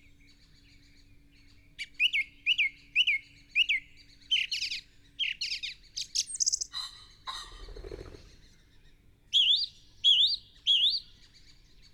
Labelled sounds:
Song Thrush (Turdus philomelos)
- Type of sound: song